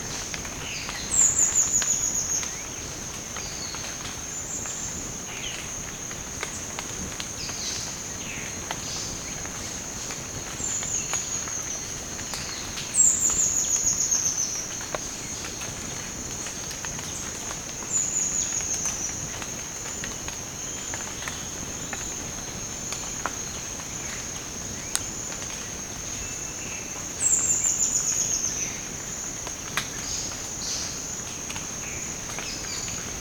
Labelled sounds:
White-eyed Stipplethroat (Epinecrophylla leucophthalma)
- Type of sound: call, song
- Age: adult
- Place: Tierra Blanca, Loreto, Peru
- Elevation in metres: 170
- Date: 2014-06-14 07:00